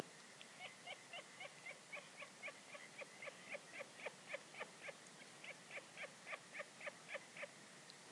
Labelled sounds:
Common Snipe (Gallinago gallinago)
- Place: Lawki Swamp, Biebrza NP, Gm. Trzcianne, moniecki, podlaskie, Poland
- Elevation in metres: 100
- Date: 2020-05-19 22:10
- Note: SM4, bird less than 1m from microphone